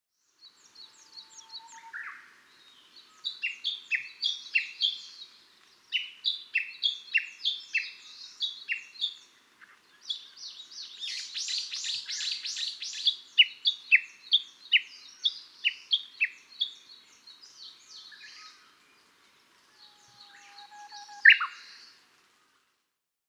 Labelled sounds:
Japanese Bush Warbler (Horornis diphone)
- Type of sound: song
- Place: Mount Fuji east side, Japan
- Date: 2015-05-20 12:00
- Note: Alternative song